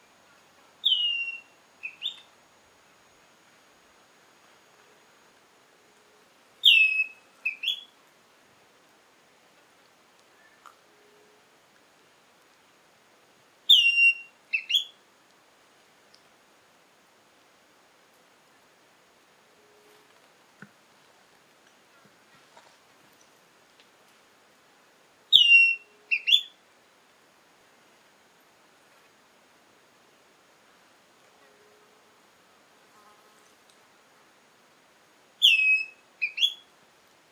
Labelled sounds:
Greenish Schiffornis (Schiffornis virescens)
- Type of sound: song
- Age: adult
- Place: Silvânia, Goiás, Floresta Nacional de Silvânia., Brazil
- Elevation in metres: 950
- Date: 2022-03-11 10:39